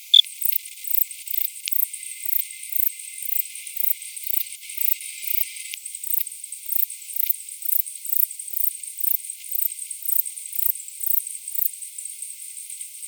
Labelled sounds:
Platycleis sabulosa
- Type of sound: calling song
- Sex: male
- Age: adult
- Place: Cap Romarin bei Port-de-Nouvelle bei Sigean, France
- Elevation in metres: 10
- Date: 1980-09-23 10:30
- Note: Filename: plsa8001.wav; tape no.: U20/80g; nachbestimmen! oder anderes Tier aus dieser Population